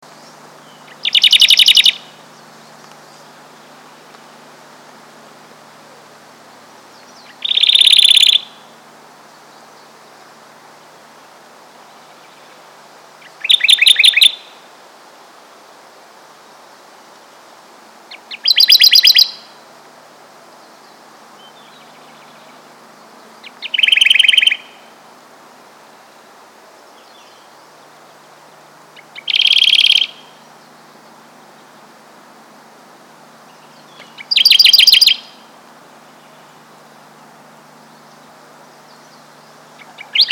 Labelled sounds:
Radde's Warbler (Phylloscopus schwarzi)
- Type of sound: song
- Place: Vaninskiy rayon, Khabarovsk Krai, Russian Federation
- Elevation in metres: 50
- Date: 2013-06-15 14:00